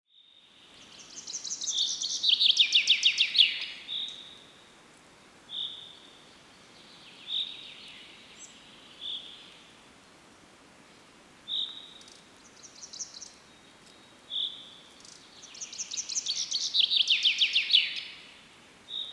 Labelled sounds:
Common Chaffinch (Fringilla coelebs)
- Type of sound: song
- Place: Osii, Irshavs'kyi district, Zakarpattia Oblast, Ukraine
- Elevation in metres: 950
- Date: 2023-05-01 17:45